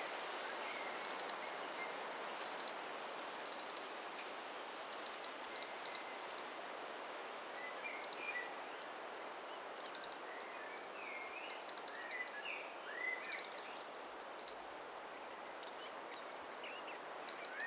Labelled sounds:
European Robin (Erithacus rubecula)
- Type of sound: alarm call